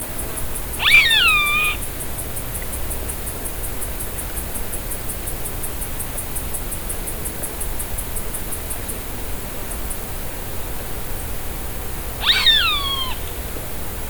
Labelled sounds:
Roadside Hawk (Rupornis magnirostris)
- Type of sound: call
- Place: Panga Research Station, Minas Gerais, Brazil
- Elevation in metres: 700
- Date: 2011-05-17 11:30
- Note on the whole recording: not seen